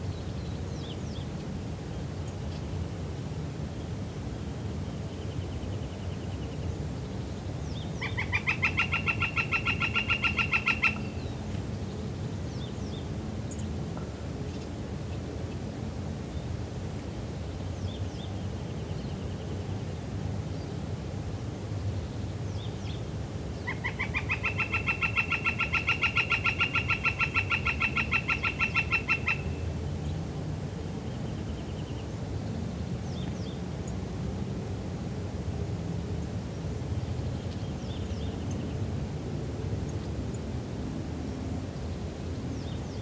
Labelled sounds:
Northern Flicker (Colaptes auratus)
- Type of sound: call